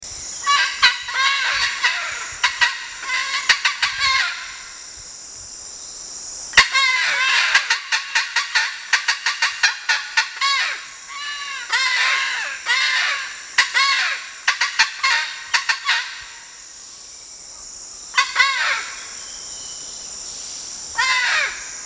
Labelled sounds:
Red-throated Caracara (Ibycter americanus)
- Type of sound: call
- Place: Cana, Darien Province, Panama
- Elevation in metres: 550
- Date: 2009-06-21 8:00
- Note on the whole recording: An absolutely raucous group at the old gold mine site